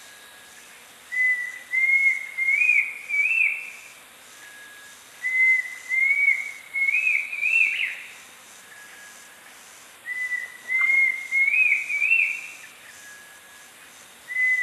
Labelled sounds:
Cinnamon Attila (Attila cinnamomeus)